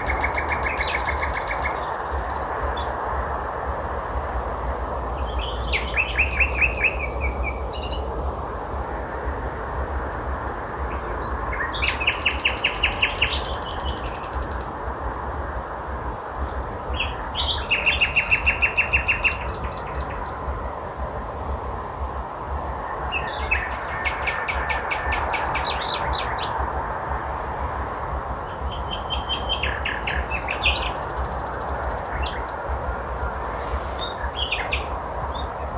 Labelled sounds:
Common Nightingale (Luscinia megarhynchos)
- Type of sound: song